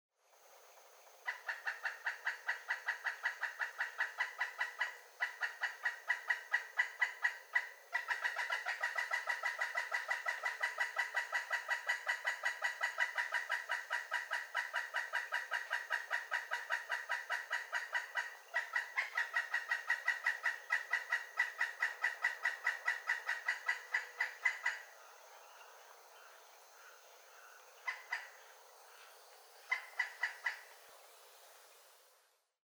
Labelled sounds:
Pileated Woodpecker (Dryocopus pileatus)
- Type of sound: call
- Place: Oak Hammock Trail, Merritt Island NWR, Brevard County, Florida, United States
- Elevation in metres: 0
- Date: 2013-09-03 08:51